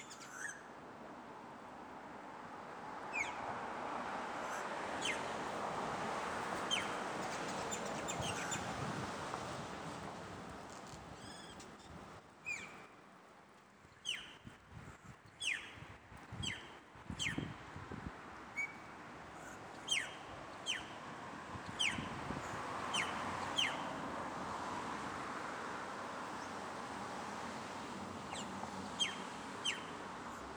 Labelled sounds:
Australasian Figbird (Sphecotheres vieilloti)
- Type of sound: song